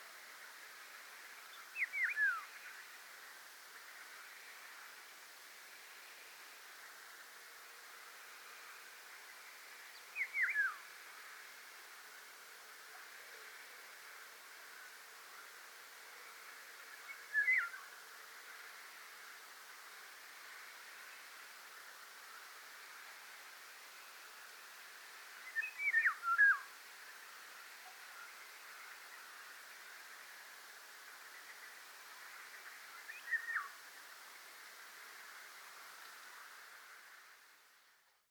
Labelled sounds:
Eurasian Golden Oriole (Oriolus oriolus)
- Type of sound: nocturnal flight call